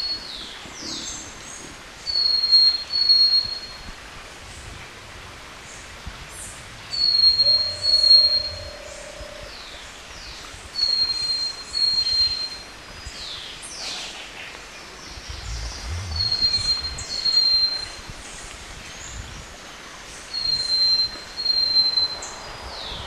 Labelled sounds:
Southern Nightingale-Wren (Microcerculus marginatus)
- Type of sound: song